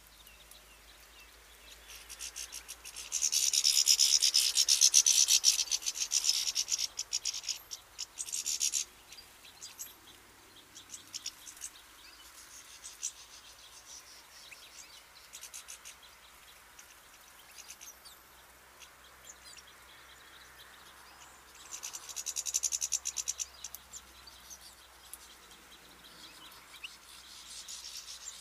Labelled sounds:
European Goldfinch (Carduelis carduelis)